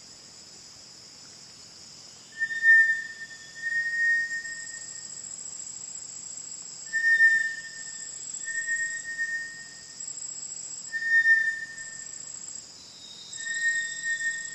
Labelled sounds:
Cinereous Tinamou (Crypturellus cinereus)